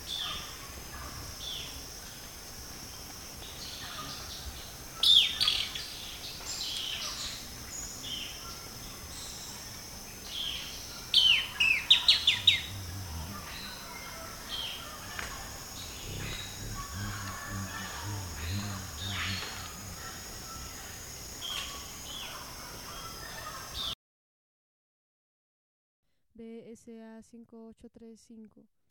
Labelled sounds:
Golden-headed Manakin (Ceratopipra erythrocephala)